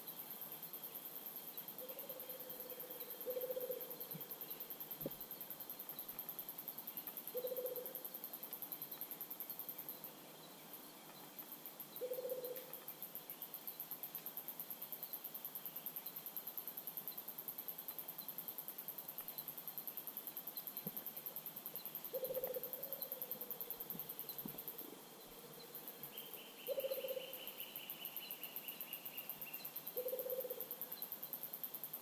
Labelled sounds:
Rufous-capped Motmot (Baryphthengus ruficapillus)
- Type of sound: song